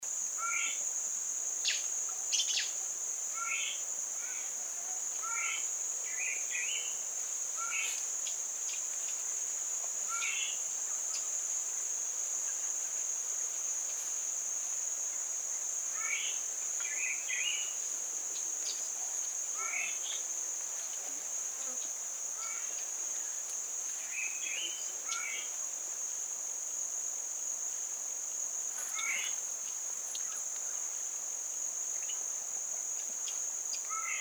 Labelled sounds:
Xavier's Greenbul (Phyllastrephus xavieri)
- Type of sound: call
- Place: Kirimia, Semuliki National Park, Bundibugyo, Western Region, Uganda
- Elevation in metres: 700
- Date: 2015-03-07 10:50
- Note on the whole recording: See XC283424. Habitat: primary evergreen forest